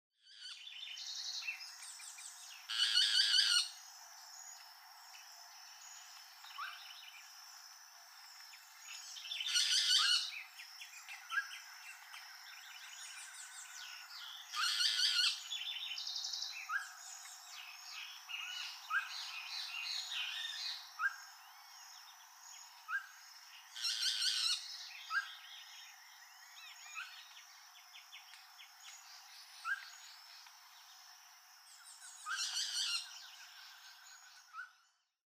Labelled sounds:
Boat-billed Flycatcher (Megarynchus pitangua)
- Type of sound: call
- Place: Guatemala - Kourou, French Guiana
- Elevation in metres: 0
- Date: 2010-06-12 06:58